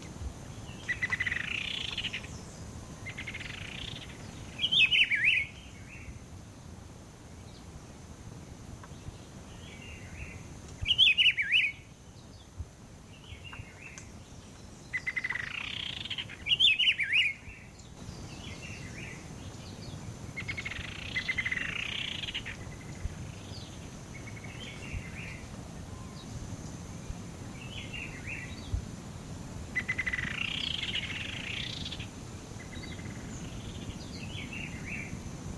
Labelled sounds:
Rusty-winged Antwren (Herpsilochmus frater)
- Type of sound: song